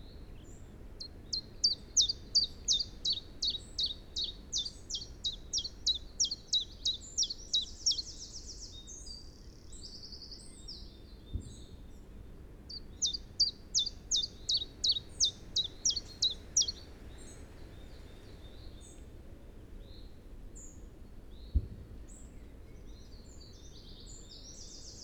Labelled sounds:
Common Chiffchaff (Phylloscopus collybita)
- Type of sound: song